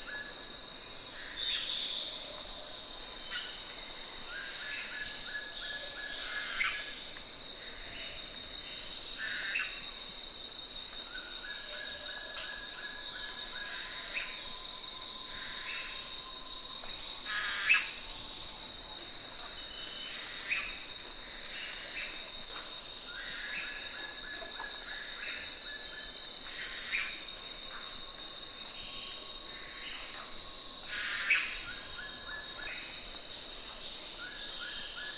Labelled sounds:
White-crowned Manakin (Pseudopipra pipra)
- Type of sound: song